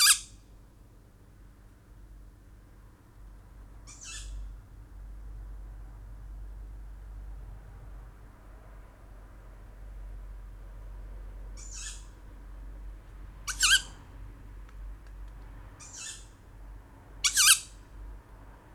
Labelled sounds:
Tawny Owl (Strix aluco)
- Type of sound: begging call